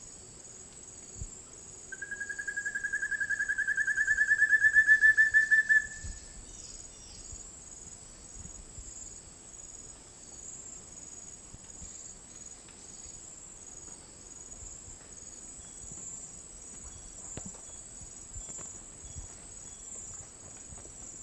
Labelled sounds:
Black-headed Antthrush (Formicarius nigricapillus)
- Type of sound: song